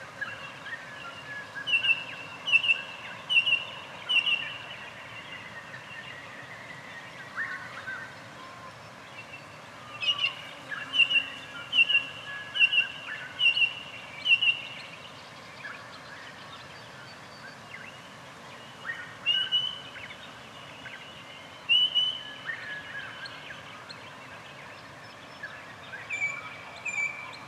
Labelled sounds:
Noisy Miner (Manorina melanocephala)
- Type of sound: dawn song